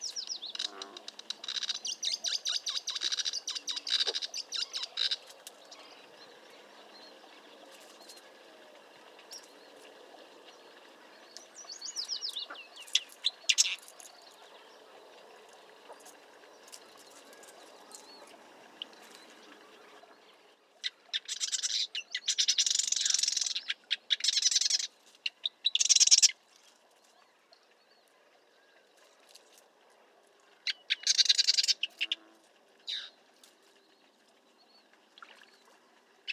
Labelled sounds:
Green Kingfisher (Chloroceryle americana)
- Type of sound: call
- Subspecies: hachisukai
- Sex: female
- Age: adult
- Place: San Bernardino National Wildlife Refuge, Cochise County, Arizona, United States
- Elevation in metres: 1100
- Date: 2024-04-04 06:55
- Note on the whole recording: female that flew in calling, perched, called intermittently, then called in flight again at the end; giving chweek series (Pieplow E p 227) at the start, something I don't recall recording before, additional calls after 0:30, 0:53, 1:06, 1:15, 1:21, 1:29, 1:36, 1:45, 2:09, 2:15 (the last one or two in flight); calls are of the Chewt type (but no other bird was visible)